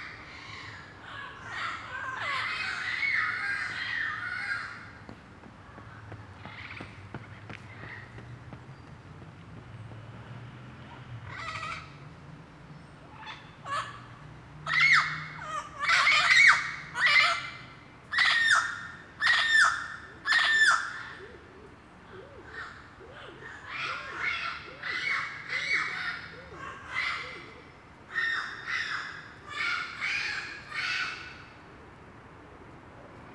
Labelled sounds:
Yellow-headed Amazon (Amazona oratrix)
- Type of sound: call